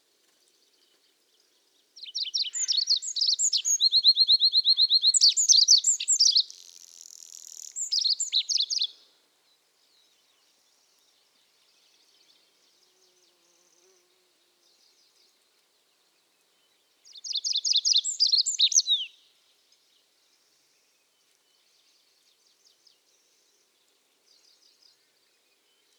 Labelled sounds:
Olive-backed Pipit (Anthus hodgsoni)
- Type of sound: song